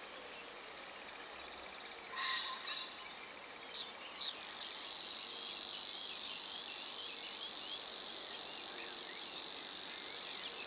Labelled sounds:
Savi's Warbler (Locustella luscinioides)